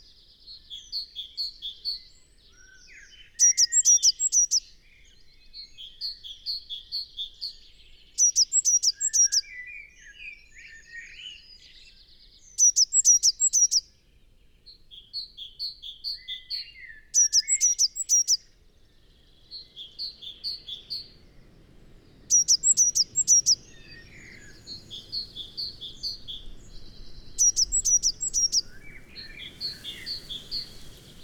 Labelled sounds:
Eurasian Blue Tit (Cyanistes caeruleus)
- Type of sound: song